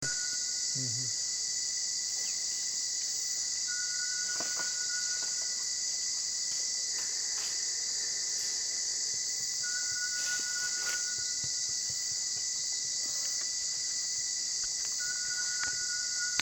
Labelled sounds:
Central American Pygmy Owl (Glaucidium griseiceps)
- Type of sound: song
- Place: Montañas de Colón, Reserva Tawahka-Asangni, Gracias a Dios Department, Honduras
- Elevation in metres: 380
- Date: 2017-03-29 18:00